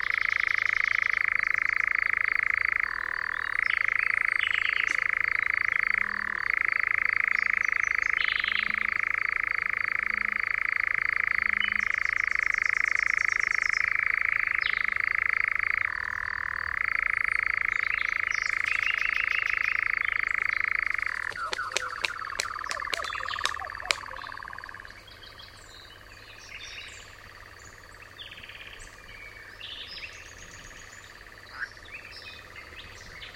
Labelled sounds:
European Nightjar (Caprimulgus europaeus)
- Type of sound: song